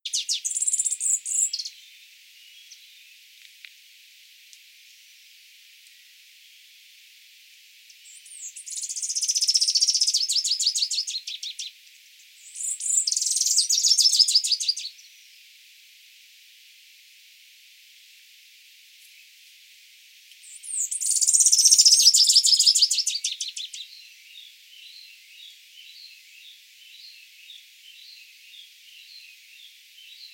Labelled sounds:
Yellow-headed Brushfinch (Atlapetes flaviceps)
- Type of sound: song
- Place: Cajamarca, Tolima, Colombia
- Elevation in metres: 2600
- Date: 2013-03-21 11:00
- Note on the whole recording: Ref OHM321. Playback XC127861